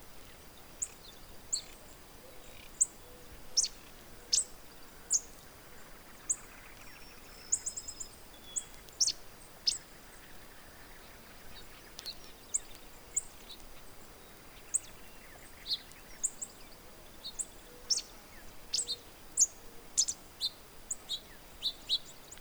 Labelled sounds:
Botteri's Sparrow (Peucaea botterii)
- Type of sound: song